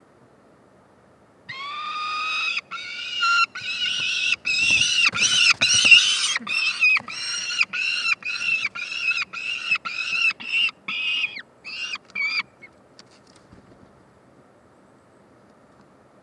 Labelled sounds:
Peregrine Falcon (Falco peregrinus)
- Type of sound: begging call
- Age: nestling
- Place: Kielder Forest, Northumberland, England, United Kingdom
- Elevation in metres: 200
- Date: 2004-06-27 06:30
- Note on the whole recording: young (1) age approx 6w, adult drops food & flies off; very close, mic on nesting ledge, under licence